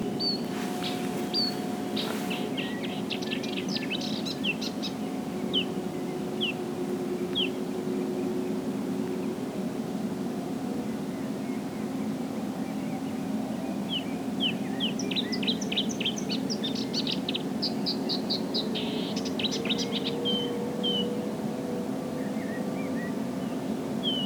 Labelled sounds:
Marsh Warbler (Acrocephalus palustris)
- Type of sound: song
- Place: Gjølmesfjæra, Orkdal, Sør-Trøndelag, Norway
- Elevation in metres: 10
- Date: 2016-06-21 23:20